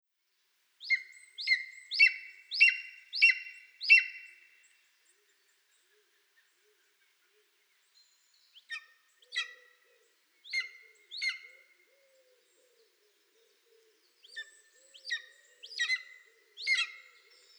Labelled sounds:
Golden Eagle (Aquila chrysaetos)
- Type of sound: begging call
- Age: juvenile
- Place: Gotland, Gotlands län, Sweden
- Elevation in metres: 30
- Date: 2018-07-08 06:08
- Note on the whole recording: Near fledged juvenil on nest